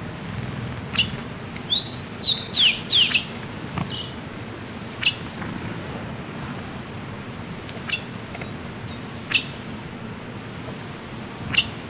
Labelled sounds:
Red Tanager (Piranga flava)
- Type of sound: call